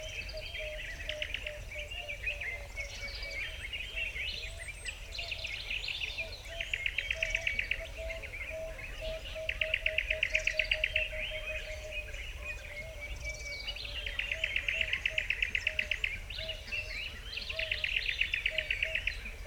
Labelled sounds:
Rudd's Apalis (Apalis ruddi)
- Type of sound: call
- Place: Tembe Elephant Park, South Africa
- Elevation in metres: 60
- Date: 2022-09-10 06:30
- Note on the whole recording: Recording extracted from a 1.5 hour soundscape made when the recording kit was placed in the bush close to the camp and left to record while we were on a game drive. and collected later. Habitat closed woodland. Rather windy conditions. Temperature 15C